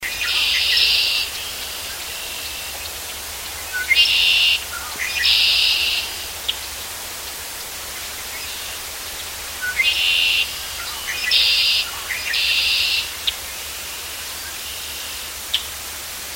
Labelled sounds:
Red-winged Blackbird (Agelaius phoeniceus)
- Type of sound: call, song
- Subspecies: phoeniceus
- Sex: male
- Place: Croton Point Park, Croton-on-Hudson, Westchester County, New York, United States
- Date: 2015-03-29 18:35
- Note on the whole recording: At least 3 close singing males in the foreground with many others in the background. Huge numbers of migrants seen today, mostly frequenting the reeds in the marsh, but many also in trees